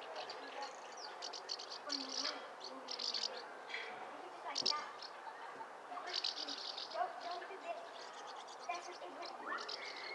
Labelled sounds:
Common House Martin (Delichon urbicum)
- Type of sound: flight call